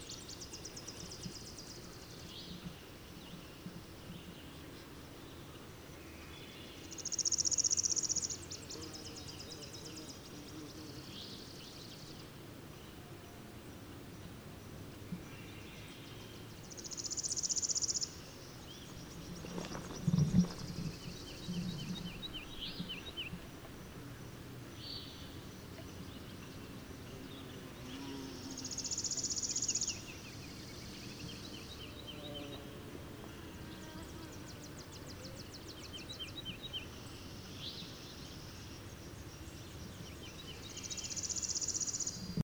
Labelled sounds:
Palm Warbler (Setophaga palmarum)
- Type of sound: song